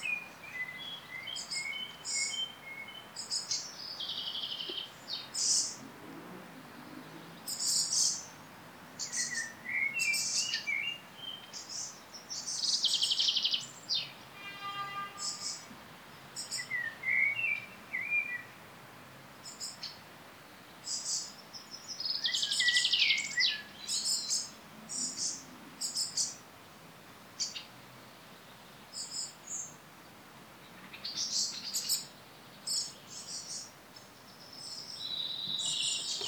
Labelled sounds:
Fieldfare (Turdus pilaris)
- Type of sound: alarm call, call
- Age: adult
- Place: Nowy Sącz, Nowy Sącz, Małopolskie, Poland
- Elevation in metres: 320
- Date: 2021-05-21 17:00